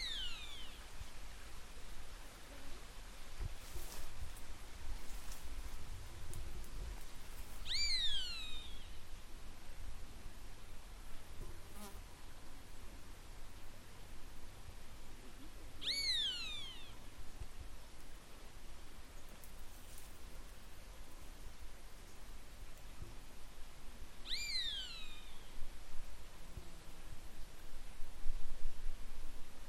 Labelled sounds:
Roadside Hawk (Rupornis magnirostris)
- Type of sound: call